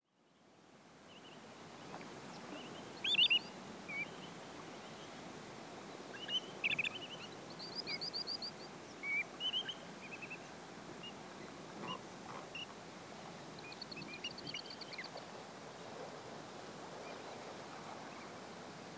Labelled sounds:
Terek Sandpiper (Xenus cinereus)
- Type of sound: call, flight call
- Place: Jiuduansha Wetland National Nature Reserve, Shanghai, China
- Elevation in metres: 0
- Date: 2023-09-07 16:46